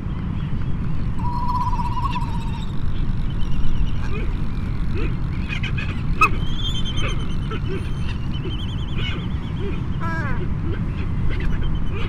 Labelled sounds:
Red-tailed Tropicbird (Phaethon rubricauda)
- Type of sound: call